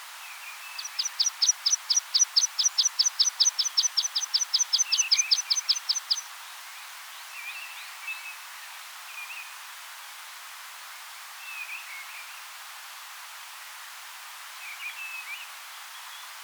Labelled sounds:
Meadow Pipit (Anthus pratensis)
- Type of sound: song